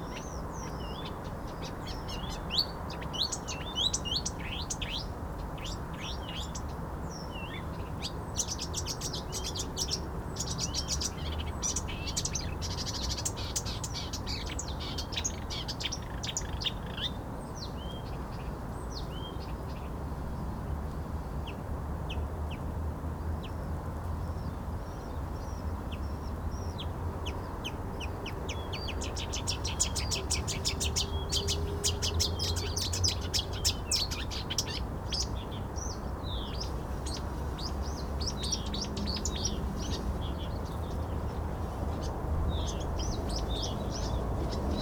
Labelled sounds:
Marsh Warbler (Acrocephalus palustris)
- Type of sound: song